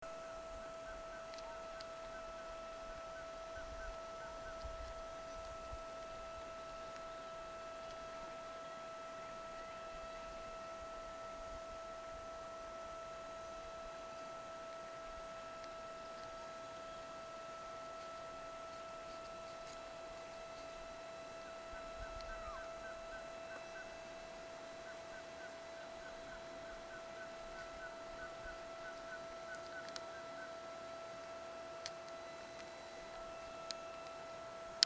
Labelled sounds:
Guatemalan Pygmy Owl (Glaucidium cobanense)
- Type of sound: song
- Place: Chelemha Private Reserve, Alta Verapaz, Guatemala
- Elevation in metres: 2040
- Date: 2015-03-19 18:18